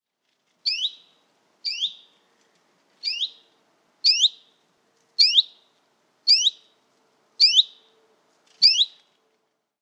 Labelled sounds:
Common Chiffchaff (Phylloscopus collybita)
- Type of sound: call
- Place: Kåddis, Umeå, Västerbottens län, Sweden
- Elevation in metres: 60
- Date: 2023-07-20 06:00